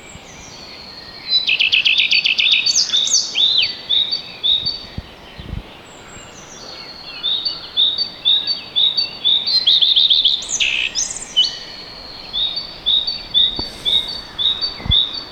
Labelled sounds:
Common Redstart (Phoenicurus phoenicurus)